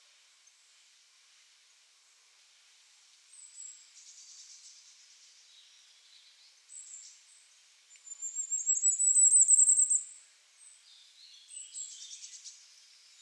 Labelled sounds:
Common Firecrest (Regulus ignicapilla)